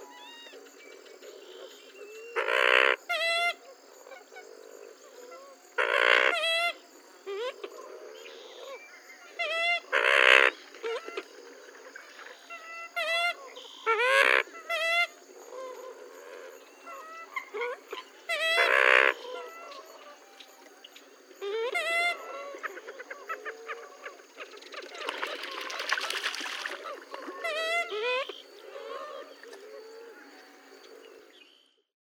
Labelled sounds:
American Coot (Fulica americana)
- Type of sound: call